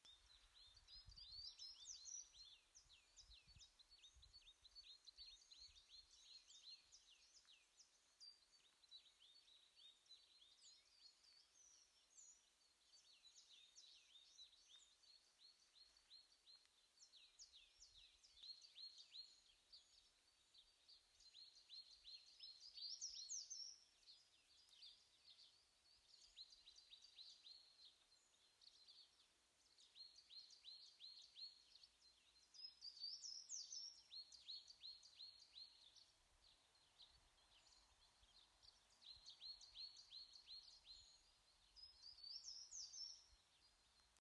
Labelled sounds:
Short-toed Treecreeper (Certhia brachydactyla)
- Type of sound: song